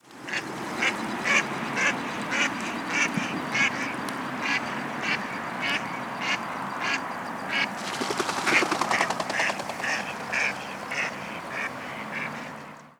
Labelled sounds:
Mallard (Anas platyrhynchos)
- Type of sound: flight call
- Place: Moissan (near Albi), Tarn, Occitanie, France
- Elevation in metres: 180
- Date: 2020-01-24 13:30
- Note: Flushed